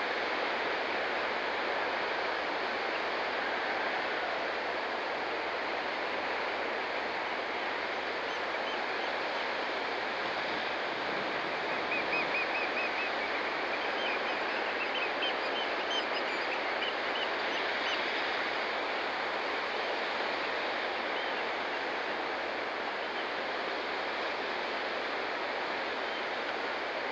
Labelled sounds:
Eurasian Oystercatcher (Haematopus ostralegus)
- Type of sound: nocturnal flight call